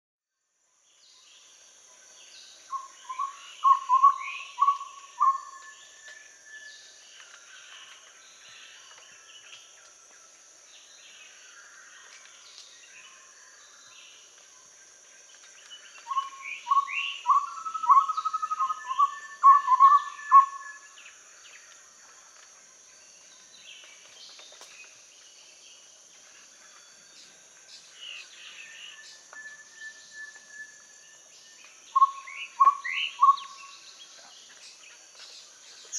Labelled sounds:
Chestnut-rumped Babbler (Stachyris maculata)
- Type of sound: song
- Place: Blau trail. Taman Negara, Pahang, Malaysia
- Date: 2014-06-02 09:00